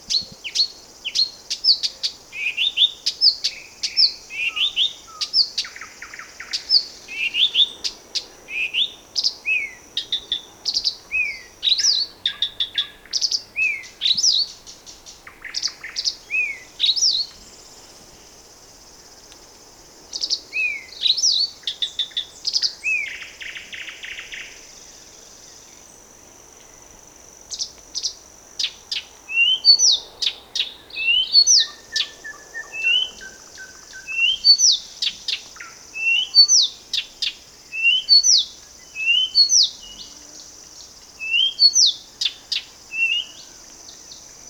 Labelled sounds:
Blyth's Reed Warbler (Acrocephalus dumetorum)
- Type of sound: song